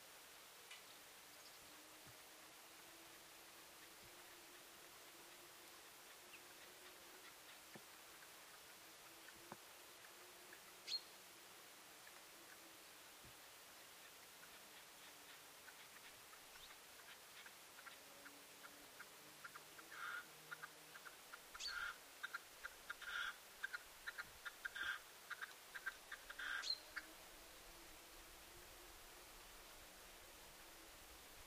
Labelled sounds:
Red-legged Partridge (Alectoris rufa)
- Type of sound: song